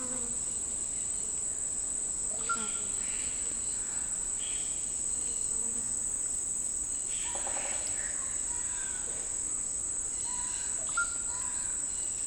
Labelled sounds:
Crimson-crested Woodpecker (Campephilus melanoleucos)
- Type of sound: call
- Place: Fitzcarrald, Manú Province, Madre de Dios, Peru
- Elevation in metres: 360
- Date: 2017-10-25 08:00